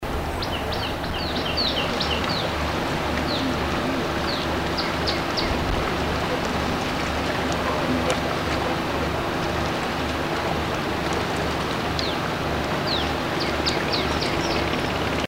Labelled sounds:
Common Tailorbird (Orthotomus sutorius)
- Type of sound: call
- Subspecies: longicauda
- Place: Titop Island, Cat Hai District, Hai Phong, Vietnam
- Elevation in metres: 10
- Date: 2013-04-28 06:00